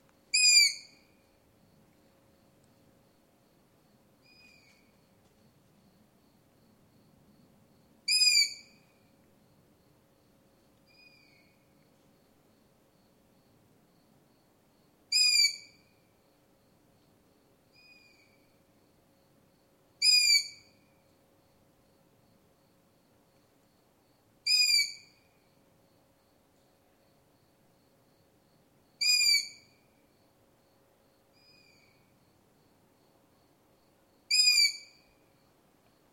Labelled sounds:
Long-eared Owl (Asio otus)
- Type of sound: begging call
- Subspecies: otus
- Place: Bischoffsheim, Bas-Rhin, Grand Est, France
- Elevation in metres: 340
- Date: 2017-06-08 23:00